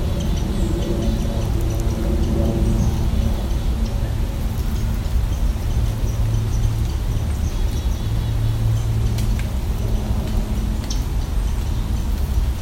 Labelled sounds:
Winter Wren (Troglodytes hiemalis)
- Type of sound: call